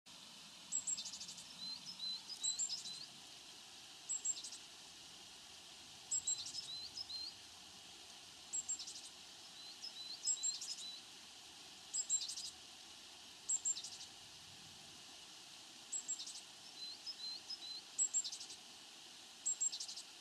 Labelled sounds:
Great Tit (Parus major)
- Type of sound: call
- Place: cañón del río segura, sierra de segura, jaén, andalucía, Spain
- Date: 2017-03-10